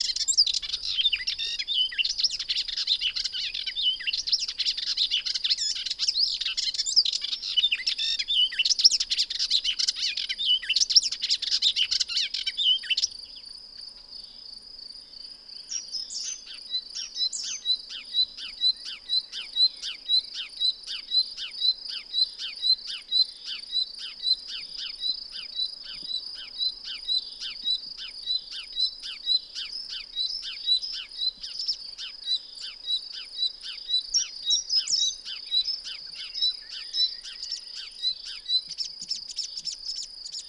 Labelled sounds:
Melodious Warbler (Hippolais polyglotta)
- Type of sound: song
- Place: Arboussols, Pyrénées-Orientales, Occitanie, France
- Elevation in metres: 600
- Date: 2017-05-25 20:01
- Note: Tascam DR05 - Wildtronics parabole. During a bird training for AFB (French Agency for Biodiversity - Agence française pour la biodiversité)